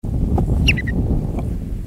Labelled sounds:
Short-billed Dowitcher (Limnodromus griseus)
- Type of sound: call, flight call
- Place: Rankin Bottoms, White Pine, Tennessee, United States
- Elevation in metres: 300
- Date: 2011-09-03
- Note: Bird taking off from mudflats